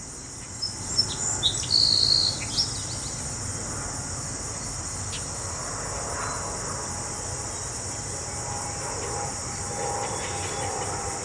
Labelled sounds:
Song Sparrow (Melospiza melodia)
- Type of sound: song
- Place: Hawk Rise Sanctuary (near Linden), Union County, New Jersey, United States
- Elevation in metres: 0
- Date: 2019-08-03 08:00